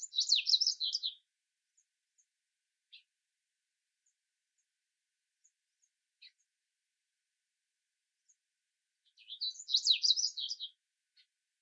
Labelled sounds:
Striolated Bunting (Emberiza striolata)
- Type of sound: song